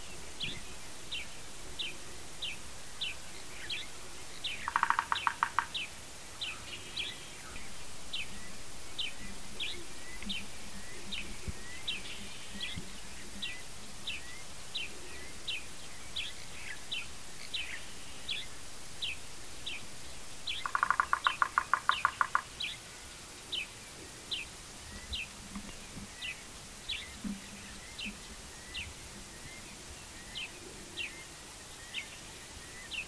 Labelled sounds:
Bearded Woodpecker (Chloropicus namaquus)
- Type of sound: drumming
- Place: Zaagkuildrift road to Kgomo-Kgomo, Gauteng, South Africa
- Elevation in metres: 1000
- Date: 2015-12-12 05:00